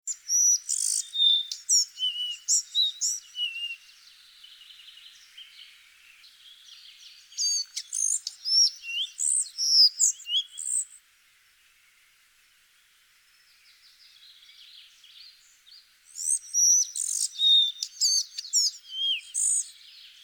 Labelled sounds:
Collared Flycatcher (Ficedula albicollis)
- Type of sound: Song
- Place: Horns kungsgård, Öland, Sweden
- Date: 2001-05-24